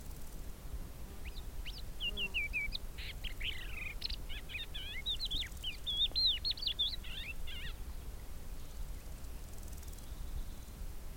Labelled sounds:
Crested Lark (Galerida cristata)
- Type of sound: song
- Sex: male
- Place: Lagunas de Sástago - Bujaraloz (near Sástago), Zaragoza, Aragón, Spain
- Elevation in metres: 320
- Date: 2021-05-21 13:30
- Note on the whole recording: Song recorded at the edge of a salt endorheic lagoon and a Suaeda brevifolia steppe